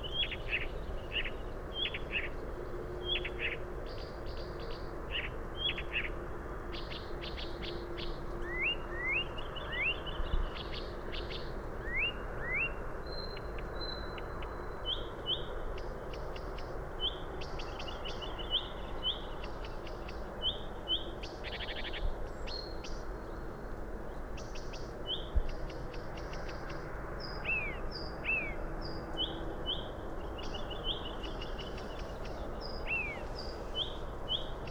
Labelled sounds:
Blyth's Reed Warbler (Acrocephalus dumetorum)
- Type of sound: song